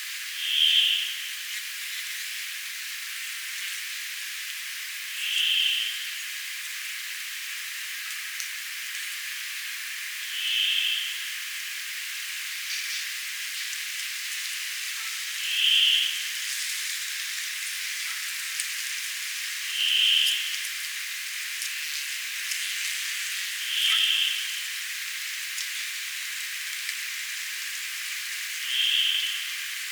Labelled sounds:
Brambling (Fringilla montifringilla)
- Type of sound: call
- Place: Baikal Ringing Station, Tankhoy, Irkutsk, Russian Federation
- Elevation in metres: 440
- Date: 2018-06-08 11:16